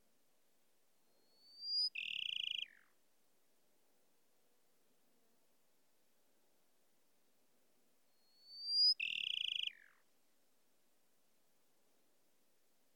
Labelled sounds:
African Rock Pipit (Anthus crenatus)
- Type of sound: song
- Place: badshoek rante, Beaufort West, Western Cape, South Africa
- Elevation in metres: 1300
- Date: 2017-11-11 15:30
- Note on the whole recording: Arp247